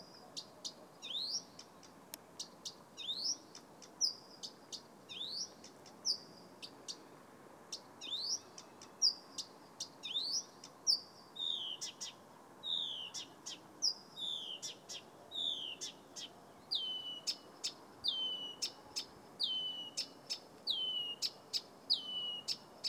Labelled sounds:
Blyth's Reed Warbler (Acrocephalus dumetorum)
- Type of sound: song